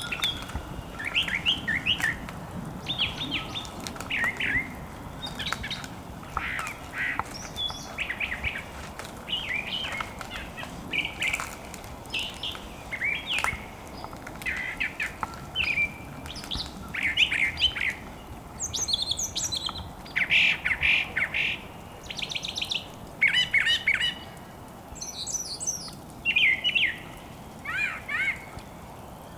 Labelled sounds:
Brown Thrasher (Toxostoma rufum)
- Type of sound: song